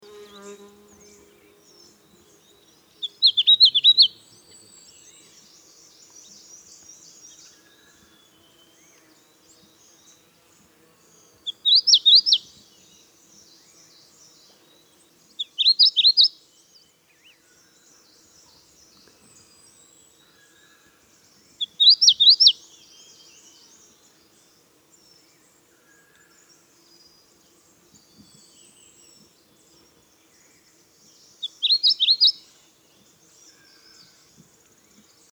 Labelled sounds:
Whistler's Warbler (Phylloscopus whistleri)
- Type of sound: song
- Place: Eaglenest Pass, Eaglenest WLS, Arunachal Pradesh, India
- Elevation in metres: 2800
- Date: 2019-04-24 09:30